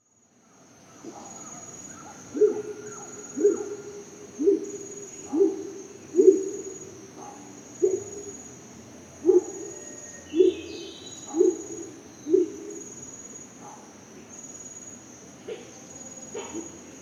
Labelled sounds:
Barking Imperial Pigeon (Ducula latrans)
- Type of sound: song
- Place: Pipeline track, Colo y Suva, Viti Levu, Fiji
- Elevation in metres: 200
- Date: 2017-04-02 08:00